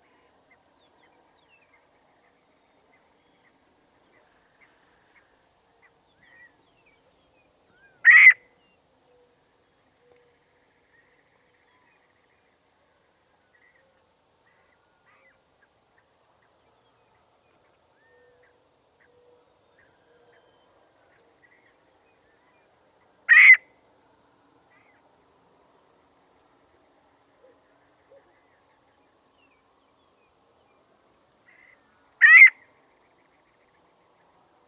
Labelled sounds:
Scaled Quail (Callipepla squamata)